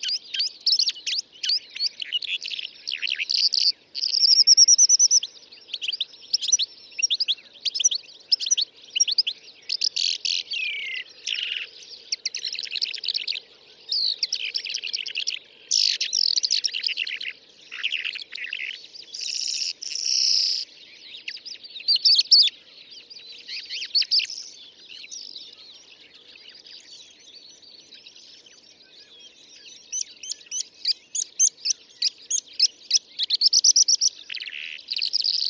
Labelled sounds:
Calandra Lark (Melanocorypha calandra)